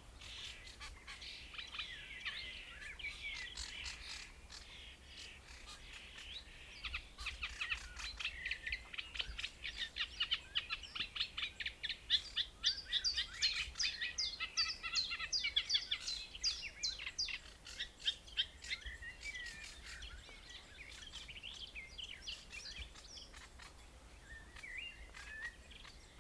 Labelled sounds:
Sedge Warbler (Acrocephalus schoenobaenus)
- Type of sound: call